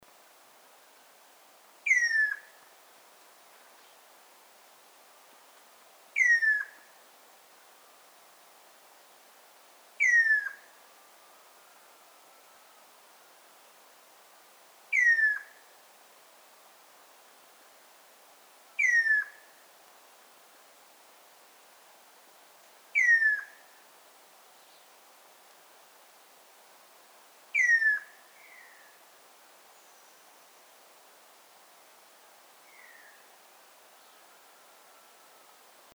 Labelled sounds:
Chestnut-crowned Antpitta (Grallaria ruficapilla)
- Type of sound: call
- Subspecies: perijana
- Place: Below Mashiramo, Cesar, Colombia
- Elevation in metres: 2300
- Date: 2022-11-13 09:03